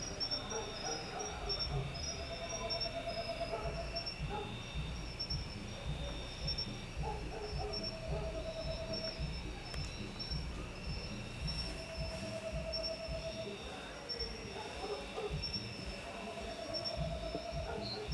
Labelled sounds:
Whiskered Screech Owl (Megascops trichopsis)
- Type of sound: song
- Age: adult
- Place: Arambala, Morazán Department, El Salvador
- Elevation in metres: 1100
- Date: 2019-12-13 20:00